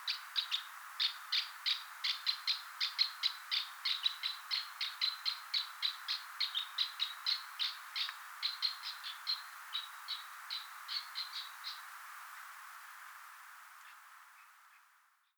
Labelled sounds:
Crag Chilia (Ochetorhynchus melanurus)
- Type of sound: call